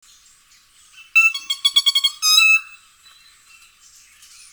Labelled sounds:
North Island Saddleback (Philesturnus rufusater)
- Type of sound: call, song
- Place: Tiritiri Matangi Island, New Zealand
- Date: 2005-01-07